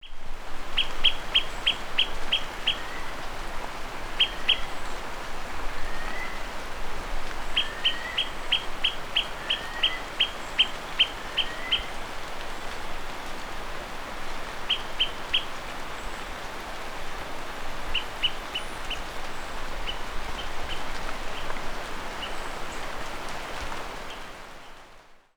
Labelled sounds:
Smoke-colored Pewee (Contopus fumigatus)
- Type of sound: call
- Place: Old road to Mindo, Pichincha, Ecuador
- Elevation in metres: 2200
- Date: 2023-11-13 17:35